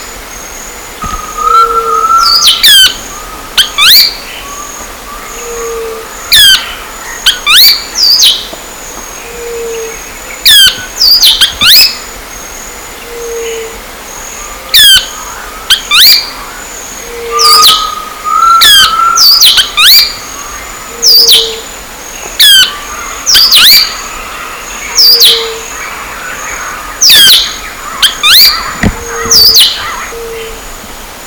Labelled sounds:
Plain-crowned Spinetail (Synallaxis gujanensis)
- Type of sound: song
- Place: San Joaquin (near Puerto Ustarez), Mamore, Departamento del Beni, Bolivia
- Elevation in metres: 140
- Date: 2022-01-28 06:47